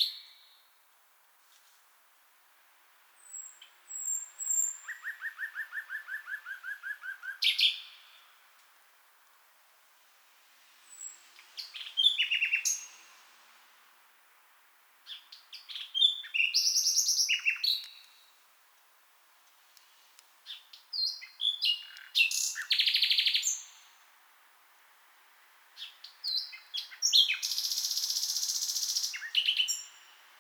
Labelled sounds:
Common Nightingale (Luscinia megarhynchos)
- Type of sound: song